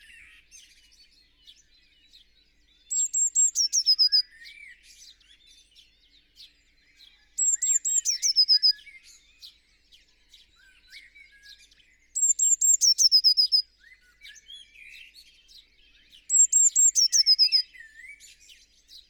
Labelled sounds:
Eurasian Blue Tit (Cyanistes caeruleus)